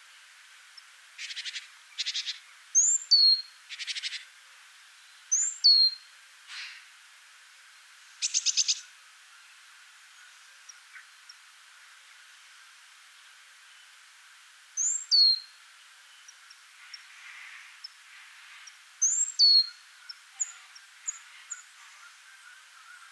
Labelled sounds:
Great Tit (Parus major)